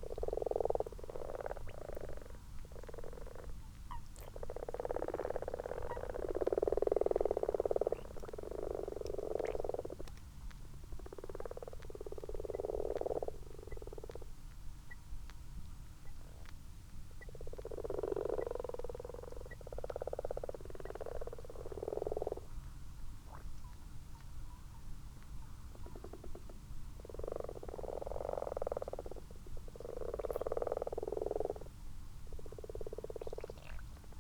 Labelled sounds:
Common Frog (Rana temporaria)
- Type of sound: advertisement call